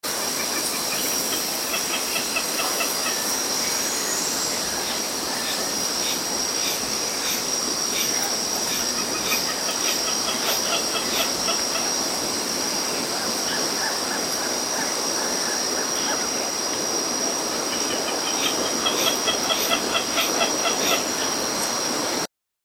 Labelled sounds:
Bicolored Hawk (Accipiter bicolor)
- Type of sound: call
- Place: Campo Mourão, estado do Paraná., Brazil
- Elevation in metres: 500
- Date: 2017-11-16 12:30